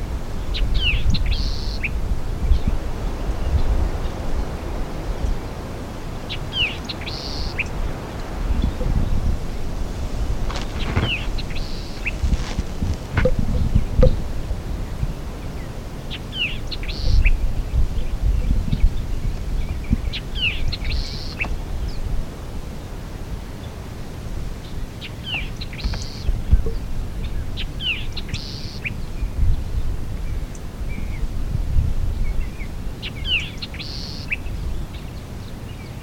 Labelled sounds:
White-eyed Vireo (Vireo griseus)
- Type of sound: song